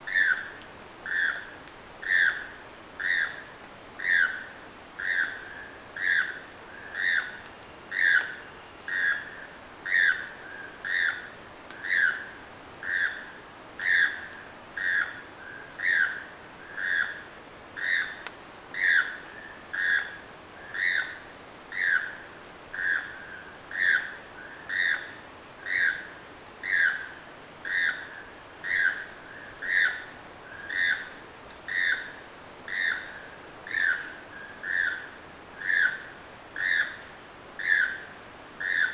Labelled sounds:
Choco Toucan (Ramphastos brevis)
- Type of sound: song
- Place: Reserva Natural río Ñambí, Vereda el Barro, Altaquer, Barbacoas, Nariño., Colombia
- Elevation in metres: 1150
- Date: 2014-01-27 08:17
- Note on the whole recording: Second part of NAMBI _1464 track. Two birds in singing in the canopy. Distance: 20 m to mic. ID accurancy: 100%. Habitat: Low montane rain forest. Code: NAMBI _1465. TASCAM DR 100 MKII with Sennheiser ME 66